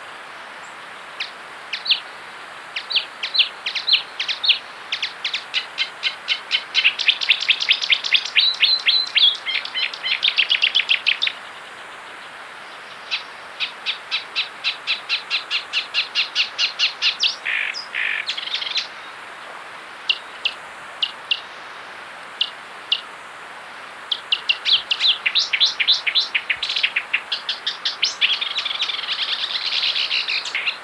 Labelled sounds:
Marsh Warbler (Acrocephalus palustris)
- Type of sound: song